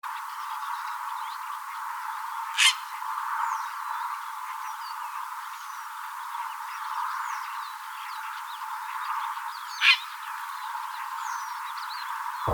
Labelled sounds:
Purple Heron (Ardea purpurea)
- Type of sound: flight call
- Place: Karaulbazar District, Bukhara Province, Uzbekistan
- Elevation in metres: 220
- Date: 2014-05-08 05:30